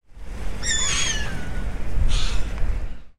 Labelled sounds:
Black-headed Gull (Chroicocephalus ridibundus)
- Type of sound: call
- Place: Genova Voltri, Liguria, Italy
- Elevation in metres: 0
- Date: 2020-12-27 14:45